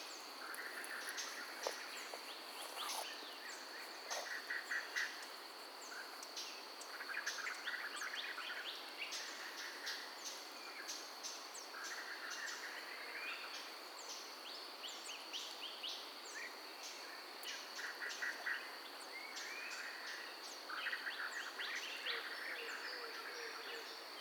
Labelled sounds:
Little Greenbul (Eurillas virens)